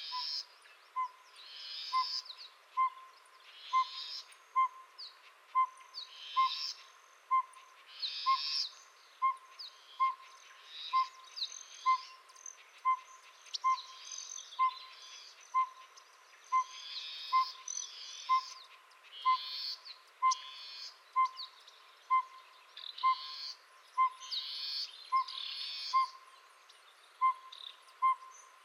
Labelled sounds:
Northern Pygmy Owl (Glaucidium californicum)
- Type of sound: song